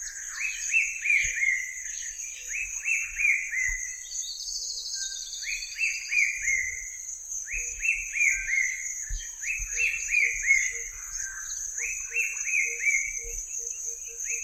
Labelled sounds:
Barred Long-tailed Cuckoo (Cercococcyx montanus)